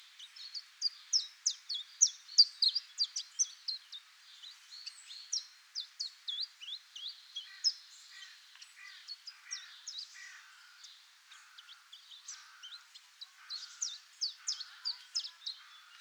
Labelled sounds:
Common Chiffchaff (Phylloscopus collybita)
- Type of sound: subsong
- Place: Écouflant, Maine-et-Loire, Pays de la Loire, France
- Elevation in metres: 30
- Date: 2020-07-19 10:30